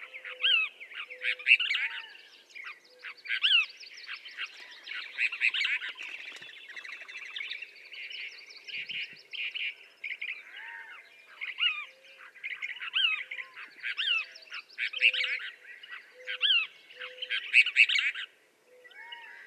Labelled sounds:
Cassin's Kingbird (Tyrannus vociferans)
- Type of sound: dawn song